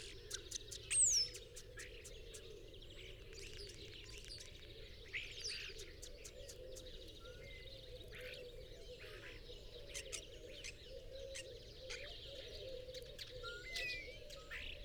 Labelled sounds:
Common Starling (Sturnus vulgaris)
- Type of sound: call